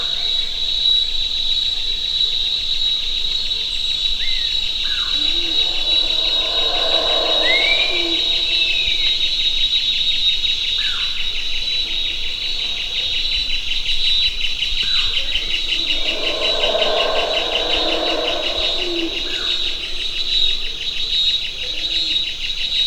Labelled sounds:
Tawny-winged Woodcreeper (Dendrocincla anabatina)
- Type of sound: song
- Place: Pooks Hill Lodge (near Springfield), Cayo District, Belize
- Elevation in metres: 90
- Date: 2023-04-20 05:34